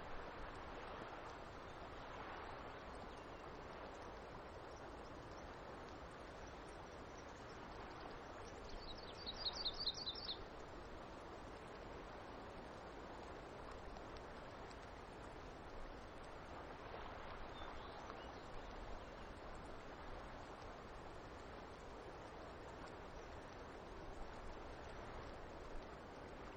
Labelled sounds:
Myrtle Warbler (Setophaga coronata)
- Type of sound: song